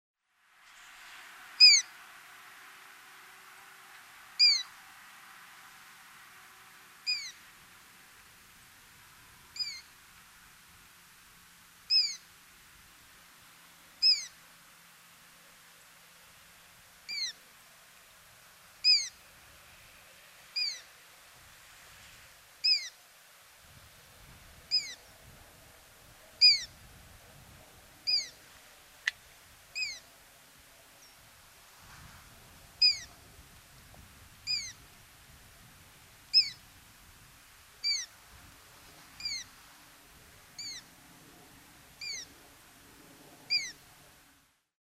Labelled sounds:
Ochre-browed Thistletail (Asthenes coryi)
- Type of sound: call
- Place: Pico El Aguila area, Merida, Venezuela
- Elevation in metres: 4000
- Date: 2007-08-10